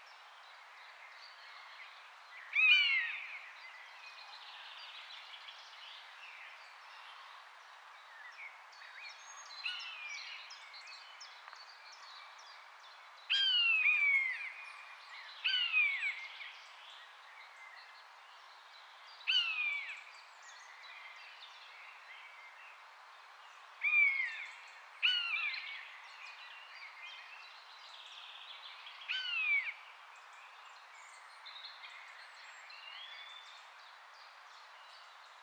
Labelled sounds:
Common Buzzard (Buteo buteo)
- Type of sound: song